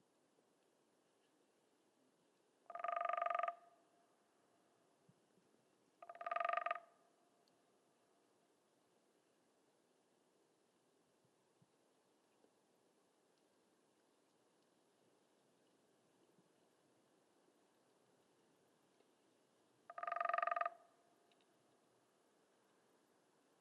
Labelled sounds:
Arizona Woodpecker (Leuconotopicus arizonae)
- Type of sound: drumming